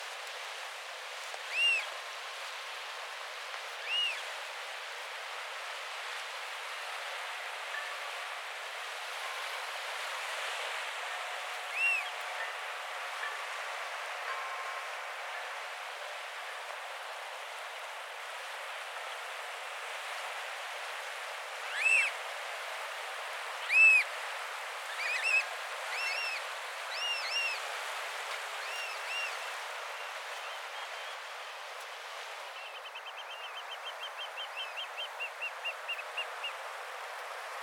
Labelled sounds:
American Oystercatcher (Haematopus palliatus)
- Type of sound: call
- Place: Sandy Hook, Monmouth Co., NJ, United States
- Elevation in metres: 0
- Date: 2022-03-25 08:30